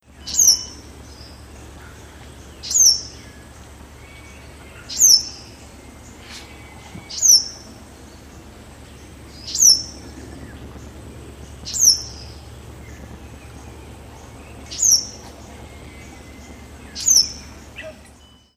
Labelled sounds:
Copper-throated Sunbird (Leptocoma calcostetha)
- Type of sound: call
- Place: Ketam Quarry, Singapore
- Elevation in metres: 0
- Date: 2019-02-23 10:00